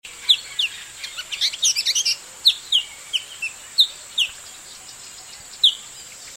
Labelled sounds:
Scarlet-chested Sunbird (Chalcomitra senegalensis)
- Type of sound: call
- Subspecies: gutturalis
- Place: Windhoek, Namibia
- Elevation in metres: 1670
- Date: 2009-11-25 07:34